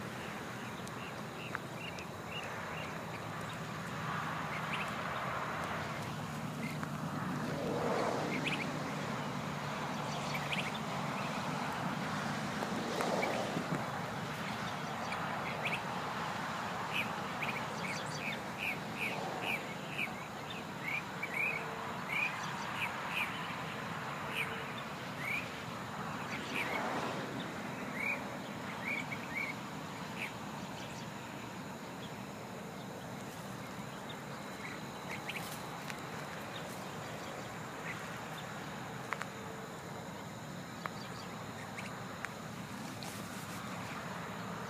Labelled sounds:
Brown-crested Flycatcher (Myiarchus tyrannulus)
- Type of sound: call
- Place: Travis County, Texas, United States
- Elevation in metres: 150
- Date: 2015-06-02 07:30
- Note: No modification. Habitat was mesquite grassland. I think there were two Brown-crested Flycatchers and they interacted, tussling with each other. Then one flew to a hackberry and the other flew back to the mesquite, where they continued to call. The reason I say "I think there were two" because there was an outside chance that one was a Western Kingbird, but the sounds I hear don't sound like Western Kingbird, and both birds had the same rufous in underwings and tail. Weather was clear and about 71 degrees. Sunrise was one hour earlier